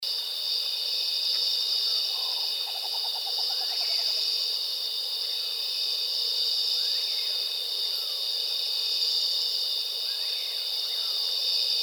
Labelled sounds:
Pacific Screech Owl (Megascops cooperi)
- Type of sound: song
- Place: SE Juchitan, Oaxaca, Mexico
- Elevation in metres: 15
- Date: 2000-03-14 19:00
- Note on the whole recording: 'Typical' and agressive song in response to playback. Deciduous scrub along agricultural fields